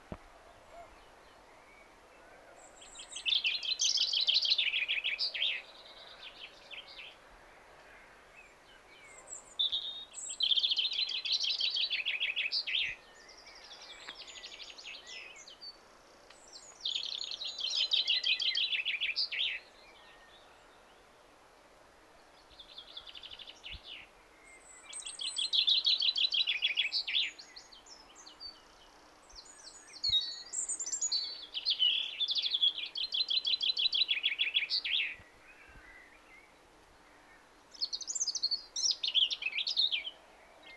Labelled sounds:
Common Chaffinch (Fringilla coelebs)
- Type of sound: song
- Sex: male
- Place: Rearsby, Leicestershire, England, United Kingdom
- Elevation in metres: 50
- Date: 2020-05-19 20:18
- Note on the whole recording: Comments: None. Recording modifications: Recorded using Olympus LS-P1. Habitat (inc. vegetation and level): Hedgerow near fields. Bird perched in a hawthorn. Behaviour: Bird singing from the canopy. Sex (with ID cues): None. Weather and other conditions: Clear evening. Comments on other birds: Eurasian wren and European robin singing throughout